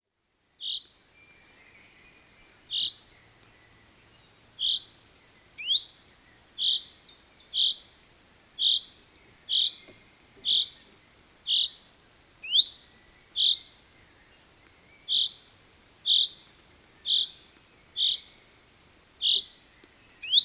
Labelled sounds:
Common Chaffinch (Fringilla coelebs)
- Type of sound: call
- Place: Gmina Dubeninki (near Czarnowo Średnie), gołdapski, Warmińsko-Mazurskie, Poland
- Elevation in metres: 190
- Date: 2021-05-23 14:30
- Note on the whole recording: Mixed forest. Autonomous recorder